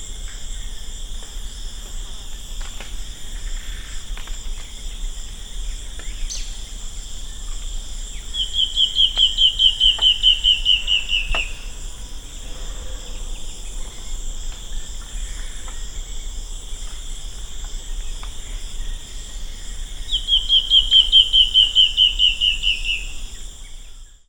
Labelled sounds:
Black-faced Antbird (Myrmoborus myotherinus)
- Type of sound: song